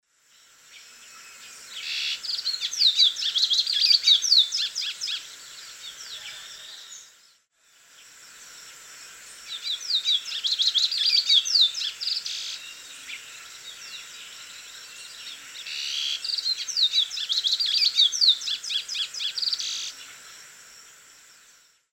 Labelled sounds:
Variable Seedeater (Sporophila corvina)
- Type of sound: song
- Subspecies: ophthalmica
- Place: Esmeraldas: Playa de Oro, village and vicinity, Río Santiago, Ecuador
- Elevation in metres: 60
- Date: 1997-11-28